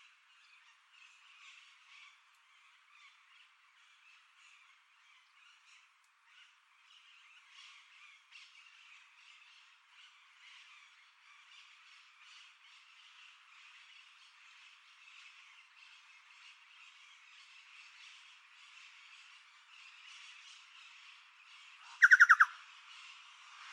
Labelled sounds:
Chucao Tapaculo (Scelorchilus rubecula)
- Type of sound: song